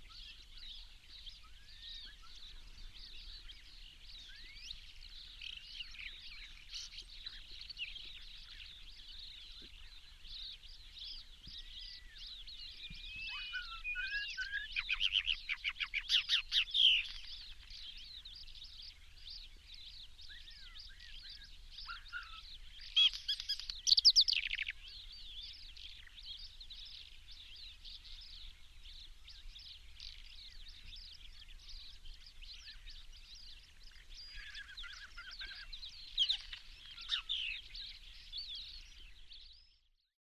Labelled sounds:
Isabelline Wheatear (Oenanthe isabellina)
- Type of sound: song